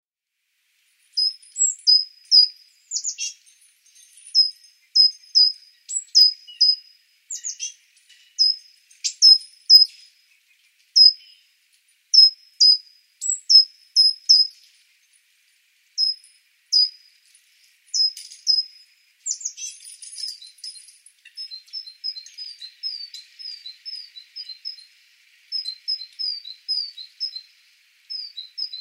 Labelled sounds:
Great Tit (Parus major)
- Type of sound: call, song
- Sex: male
- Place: Zuidoost Singelsgracht e.o., Den Haag, ZH, Netherlands
- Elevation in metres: 0
- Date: 2013-02-18 11:50
- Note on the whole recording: Calling at feeding station, after c 20 sec changing to not very loud song near nestbox where he sleeps at night, then he moves away while singing. Recording distance 2-20 m. Much urban noise removed. [52.077, 4.325]